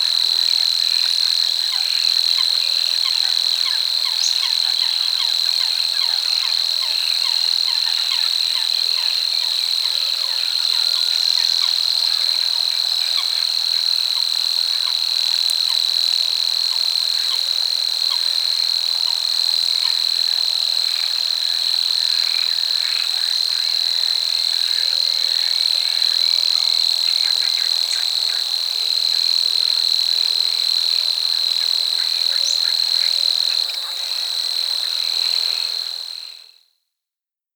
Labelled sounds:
Savi's Warbler (Locustella luscinioides)
- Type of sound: song